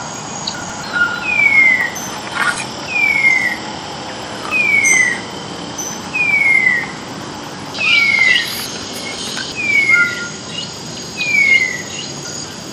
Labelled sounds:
Slaty-capped Shrike-Vireo (Vireolanius leucotis)
- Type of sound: song
- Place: Manaus, Amazonas, Brazil
- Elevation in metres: 110
- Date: 2019-07-30 9:17